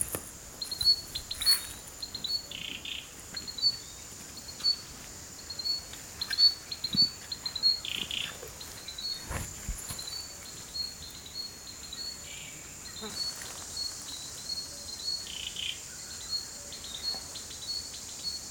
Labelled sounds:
Forest Robin (Stiphrornis erythrothorax)
- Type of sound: call
- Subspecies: xanthogaster
- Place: Semuliki National Park, Uganda
- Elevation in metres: 700
- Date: 2023-07-05 16:30